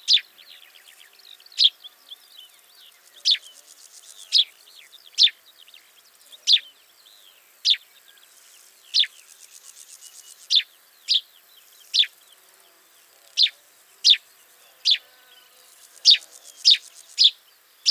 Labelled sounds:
Eurasian Tree Sparrow (Passer montanus)
- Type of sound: call